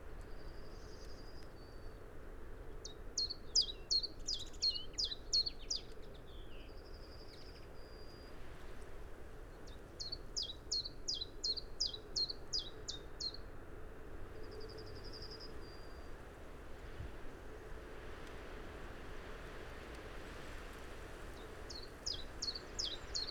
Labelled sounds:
Common Chiffchaff (Phylloscopus collybita)
- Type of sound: song